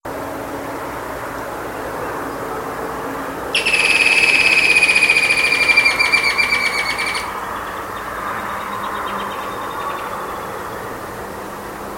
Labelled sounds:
Straight-billed Woodcreeper (Dendroplex picus)
- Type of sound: song
- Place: Rosário Oeste, Mato Grosso, Brazil
- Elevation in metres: 200
- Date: 2013-08-01 07:30